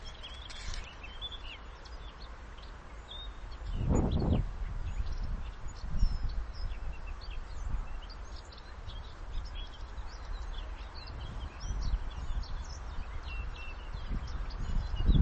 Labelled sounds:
Eurasian Blackcap (Sylvia atricapilla)
- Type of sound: song
- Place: Gmina Kęty (near Kęty), Powiat oświęcimski, Małopolskie, Poland
- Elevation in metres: 280
- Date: 2019-04-18 12:30